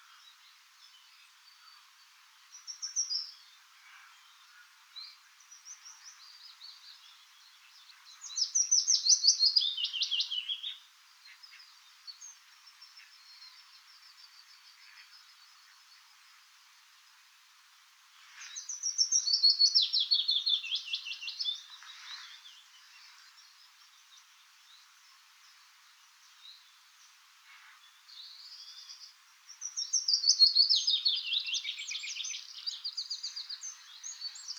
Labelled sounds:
Willow Warbler (Phylloscopus trochilus)
- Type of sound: song